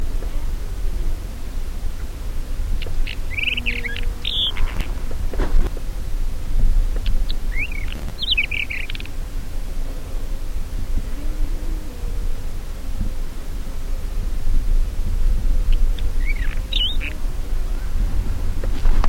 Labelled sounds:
Maghreb Wheatear (Oenanthe halophila)
- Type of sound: song
- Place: Metlaoui, Gafsa, Tunisia
- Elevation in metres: 200
- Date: 2003-03-13 07:00